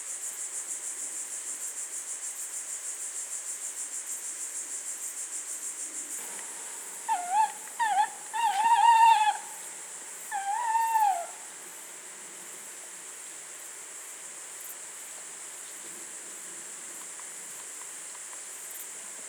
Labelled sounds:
Tawny Owl (Strix aluco)